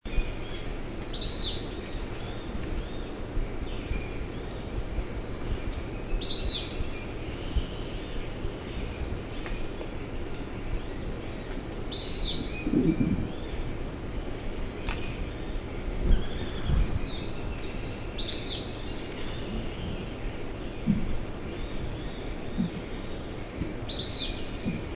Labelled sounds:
Amazonian Scrub Flycatcher (Sublegatus obscurior)
- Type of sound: song
- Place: Belo Monte, left bank of Rio Xingu, Pará, Brazil
- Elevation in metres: 70
- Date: 2008-04-19 10:00
- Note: land forest, close to the river. Not seen